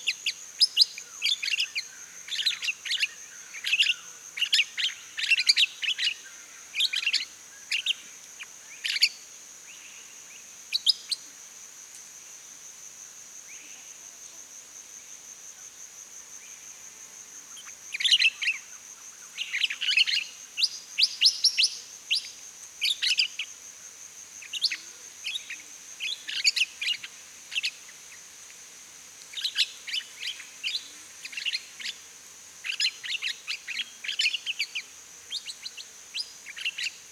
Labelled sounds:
Golden-shouldered Parrot (Psephotellus chrysopterygius)
- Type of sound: song